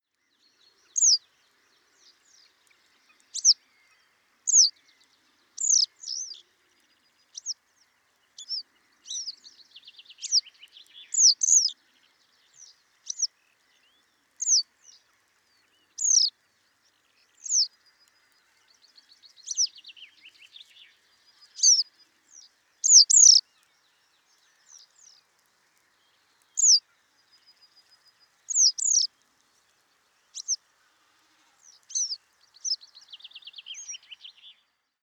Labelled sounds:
Western Yellow Wagtail (Motacilla flava)
- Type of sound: song
- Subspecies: flava
- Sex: male
- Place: Hjälstaviken, Husby-Sjutolft, Uppland, Sweden
- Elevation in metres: 0
- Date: 2021-05-08 08:18
- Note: Recorded: General observations: Wet pastures next to a flatland lake. Blue-headed wagtail (M. f. flava) sings from ground. Mostly clear skies. Temperature: 4°C/39.2°F. Northwesterly wind, moderate breeze. Other distinguisable species: Sound classification and rendering: NatureGuides, 2020, Birds of Western Palearctic, AppStore. Recording equipment: Dodotronic Hi-sound Stereo AOL Parabolic Microphone, Sony PCM-A10 Recorder